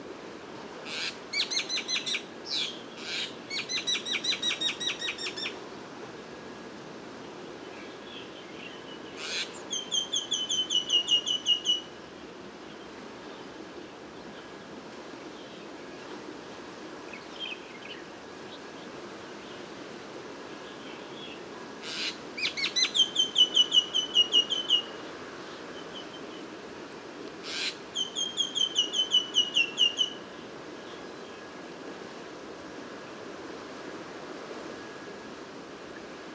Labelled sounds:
Common Myna (Acridotheres tristis)
- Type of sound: song
- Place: Dongyin Playground, Taiwan
- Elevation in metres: 50
- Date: 2021-04-20 13:30